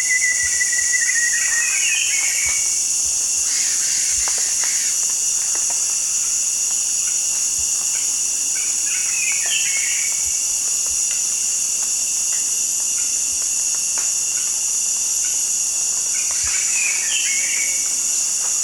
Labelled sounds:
Yellowish Bulbul (Hypsipetes everetti)
- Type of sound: song